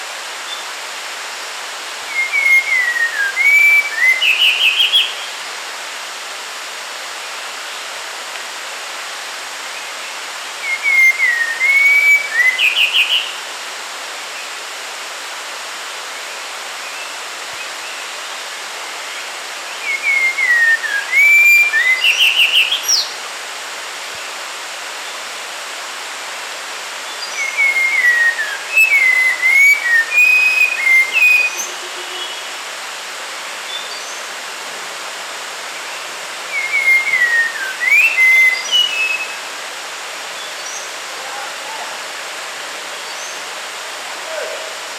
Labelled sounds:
Spot-winged Thrush (Geokichla spiloptera)
- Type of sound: song
- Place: Kalawana (near Weddagala), Ratnapura, Sabaragamuwa Province, Sri Lanka
- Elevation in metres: 440
- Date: 2007-03-08 09:00
- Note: One bird on fallen tree, at edge of evergreen forest gully. Next to tea plantation at Martin's Place. Same bird as XC648201,XC648202